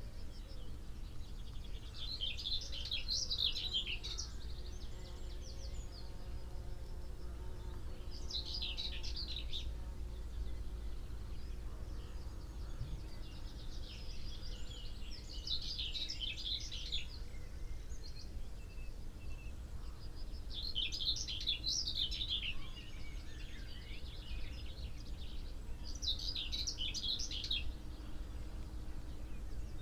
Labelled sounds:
Common Whitethroat (Curruca communis)
- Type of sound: song